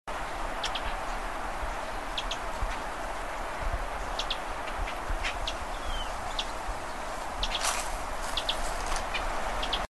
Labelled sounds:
Many-colored Chaco Finch (Saltatricula multicolor)
- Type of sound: call?
- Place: Laguna Capitan, Cuenca Upper Yacare Sur, Dpto Presidente Hayes, Paraguay
- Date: 2007-10-02 8:00